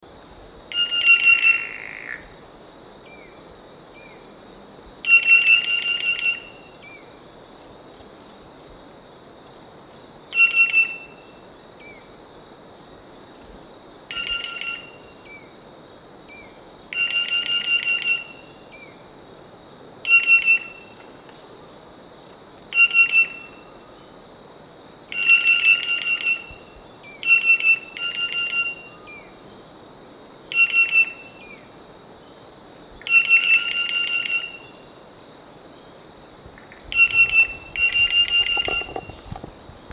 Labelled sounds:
Inca Jay (Cyanocorax yncas)
- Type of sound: call
- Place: SFF Otun-Quimbaya, Risaralda, Colombia
- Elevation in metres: 1900
- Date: 2014-02-14 11:00